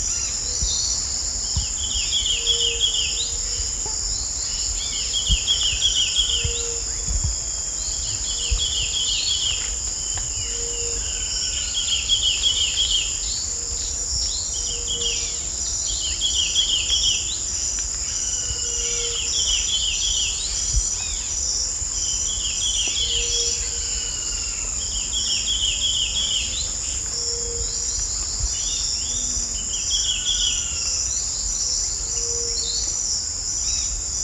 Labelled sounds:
Lemon-chested Greenlet (Hylophilus thoracicus)
- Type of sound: song